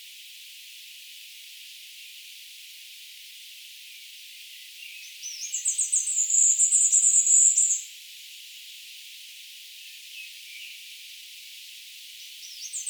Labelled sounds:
Madeira Firecrest (Regulus madeirensis)